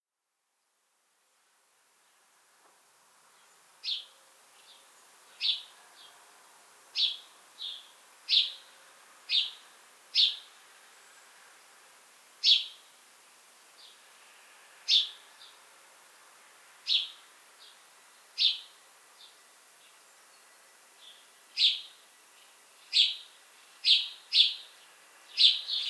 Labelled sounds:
House Sparrow (Passer domesticus)
- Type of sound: song
- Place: Arnhem, Arnhem, Gelderland, Netherlands
- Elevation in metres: 10
- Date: 2019-07-31 06:30